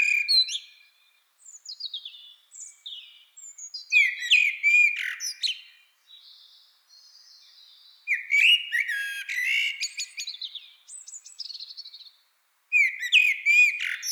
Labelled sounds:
Common Blackbird (Turdus merula)
- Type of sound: dawn song